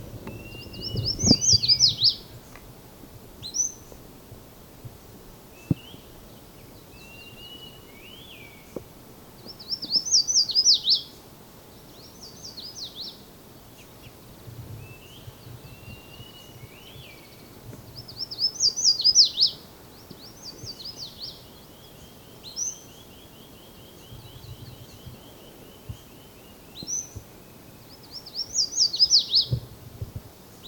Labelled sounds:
Red-faced Warbler (Cardellina rubrifrons)
- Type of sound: song
- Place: Incinerator Ridge, Pima County, Arizona, United States
- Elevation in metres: 2400
- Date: 2020-05-05 07:11